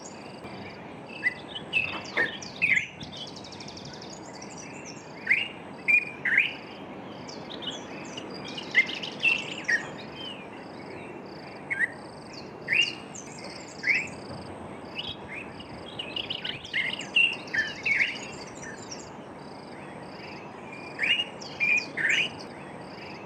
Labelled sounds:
Dark-capped Bulbul (Pycnonotus tricolor)
- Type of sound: song